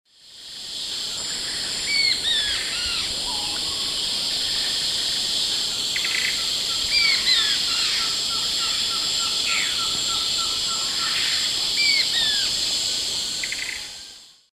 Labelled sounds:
Long-winged Antwren (Myrmotherula longipennis)
- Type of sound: call
- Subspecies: zimmeri
- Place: Orellana: Right (s) bank Río Napo opposite 'La Selva Lodge' and 'Sacha Lodge', Ecuador
- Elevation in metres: 235